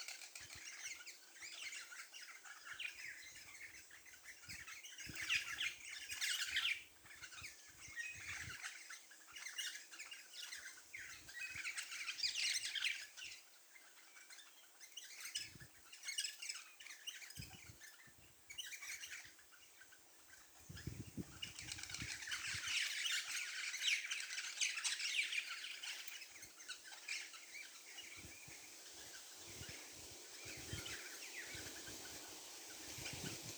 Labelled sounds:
Crimson Rosella (Platycercus elegans)